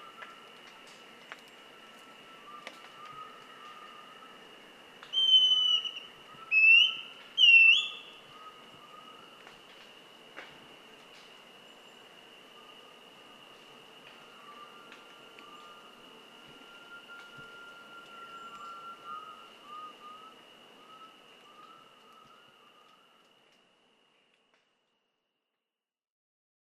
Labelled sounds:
Brown-winged Schiffornis (Schiffornis turdina)
- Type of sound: song